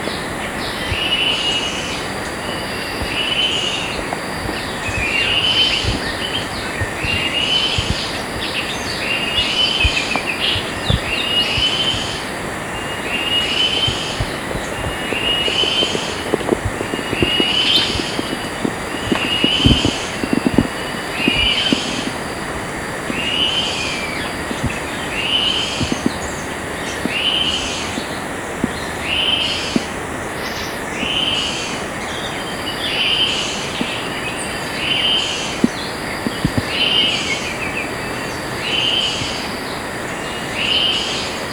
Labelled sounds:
Grey-cheeked Tit-Babbler (Mixornis flavicollis)
- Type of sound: call
- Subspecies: flavicollis
- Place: Carita, West Java, Indonesia
- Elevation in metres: 240
- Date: 1996-03-31
- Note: Chattering of a few birds